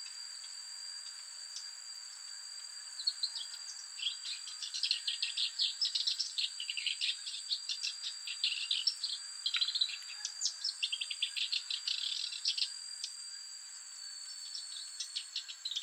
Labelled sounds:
Black-browed Reed Warbler (Acrocephalus bistrigiceps)
- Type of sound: song